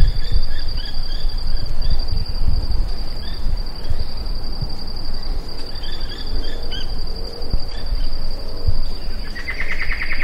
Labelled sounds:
Large-billed Antwren (Herpsilochmus longirostris)
- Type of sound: song